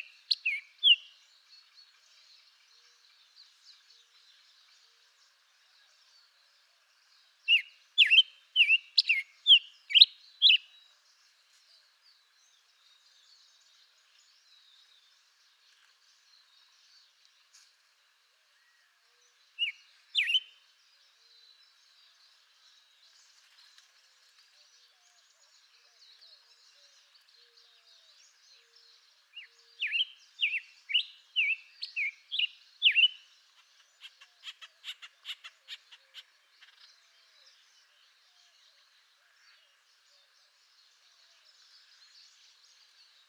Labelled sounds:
Hepatic Tanager (Piranga hepatica)
- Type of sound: subsong